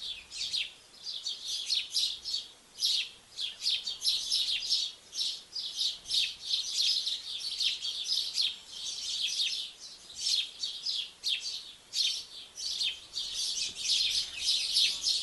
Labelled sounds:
House Sparrow (Passer domesticus)